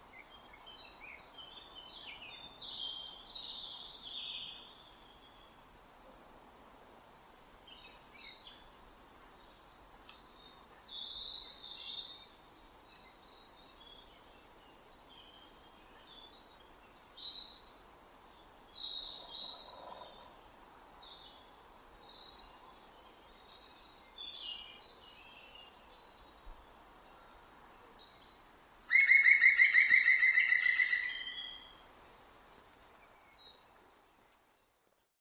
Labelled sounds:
Iberian Green Woodpecker (Picus sharpei)
- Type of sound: song